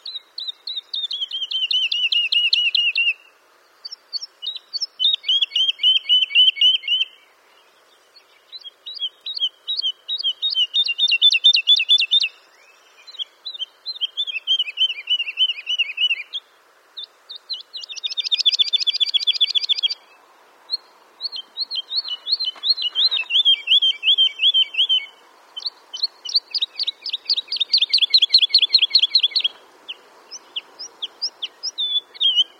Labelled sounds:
Woodlark (Lullula arborea)
- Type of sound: song